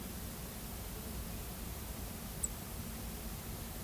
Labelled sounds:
Song Thrush (Turdus philomelos)
- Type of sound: nocturnal flight call
- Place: Vienna (near Wien), Wien, Wien, Austria
- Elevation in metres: 200
- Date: 2024-03-20 03:28